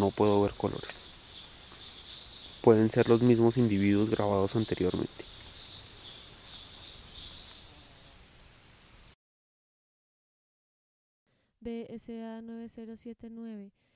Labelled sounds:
Bluish Flowerpiercer (Diglossa caerulescens)